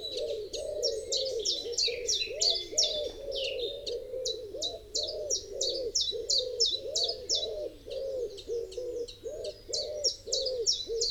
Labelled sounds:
Common Chiffchaff (Phylloscopus collybita)
- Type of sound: song